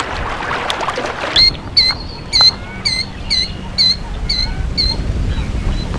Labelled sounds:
Killdeer (Charadrius vociferus)
- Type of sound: call
- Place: Michigan, Pte. Mouillee SGA, United States
- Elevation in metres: 175
- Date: 2007-05-29